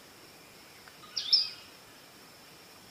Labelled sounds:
Forest Elaenia (Myiopagis gaimardii)
- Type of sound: call
- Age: adult
- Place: Parque Estadual da Serra Dourada, Mossâmedes, Goiás, Brazil
- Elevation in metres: 950
- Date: 2023-12-23 7:42
- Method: in the hand